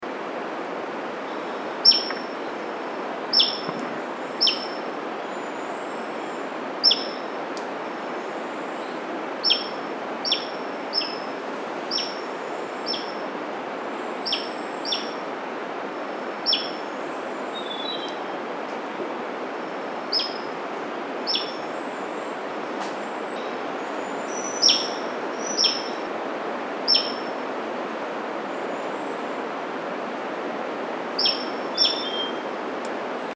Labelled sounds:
Javan Tesia (Tesia superciliaris)
- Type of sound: call
- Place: Java; Cibodas, above the waterfall, Indonesia
- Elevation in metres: 1600
- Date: 2012-11-05 14:04
- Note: The centre of this cut was excised, so the last few notes were actually made later